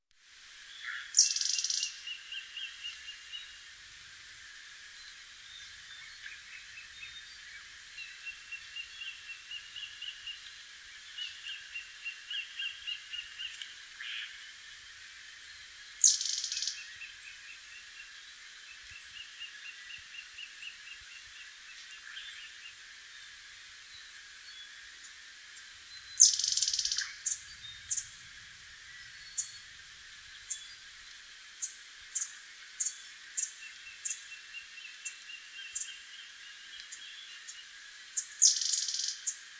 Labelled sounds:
Cinnamon Flycatcher (Pyrrhomyias cinnamomeus)